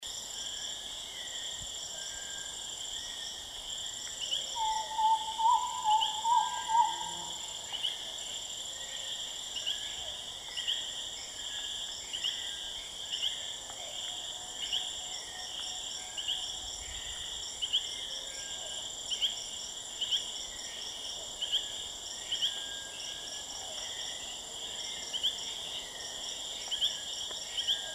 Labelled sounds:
Spotted Antpitta (Hylopezus macularius)
- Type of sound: song
- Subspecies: macularius
- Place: Saül, French Guiana
- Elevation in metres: 220
- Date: 2015-01-23 15:23